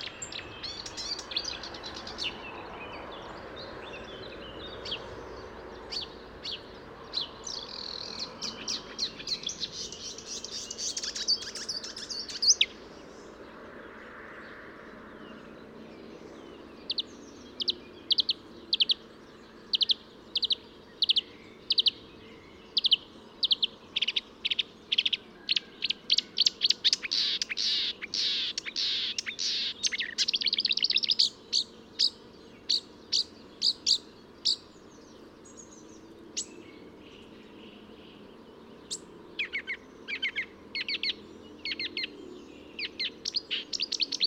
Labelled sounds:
Marsh Warbler (Acrocephalus palustris)
- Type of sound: song